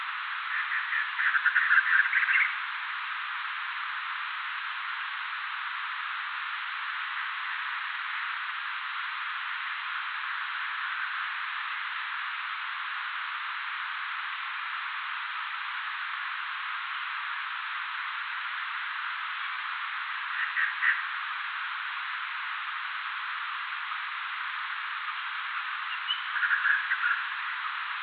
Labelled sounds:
Little Greenbul (Eurillas virens)
- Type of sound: song
- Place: Mafuta_camp_site_forest_edge_near_Mafuta_village_South_Ukingu_(aka_Nguru)_Tanzania, Tanzania
- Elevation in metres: 603
- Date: 2021-08-14 8:27